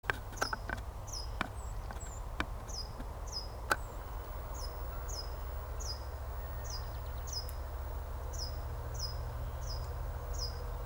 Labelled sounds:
Brambling (Fringilla montifringilla)
- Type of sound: call
- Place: Surgutsky District, Khanty-Mansiyskiy avtonomnyy okrug, Russian Federation
- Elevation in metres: 100
- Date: 2018-06-02 17:00